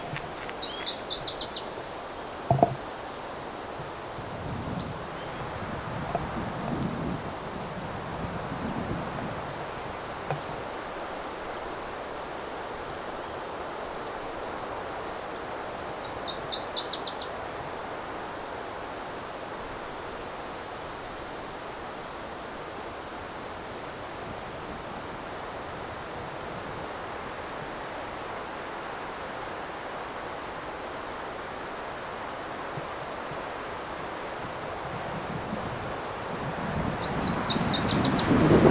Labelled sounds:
Nashville Warbler (Leiothlypis ruficapilla)
- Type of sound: song
- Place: Rancheria Road, Alta Sierra, Kern County, California, United States
- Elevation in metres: 2000
- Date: 2018-06-16 16:17
- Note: Heard singing in thick bushes along the side of the road in an open area. East-facing slope. Other trees nearby: white fir, incense cedar, Jeffrey pine, sugar pine, and black oak. Recorded at a range of a few meters. Equipment: Sony PCM-M10 recorder and a Sennheiser MKE-400 short shotgun microphone. Edits to the file: trimmed and normalized to -3 dB